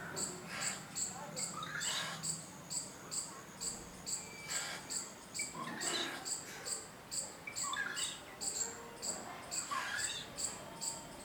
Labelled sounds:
Rufous Treepie (Dendrocitta vagabunda)